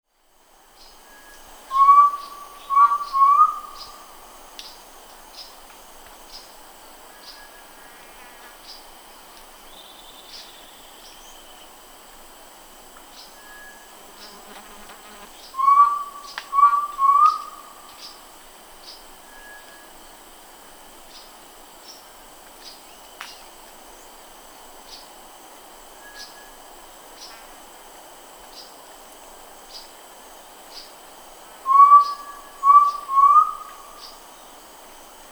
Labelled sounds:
Undulated Tinamou (Crypturellus undulatus)
- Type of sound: canto
- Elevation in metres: 90
- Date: 2018-07-29 18:35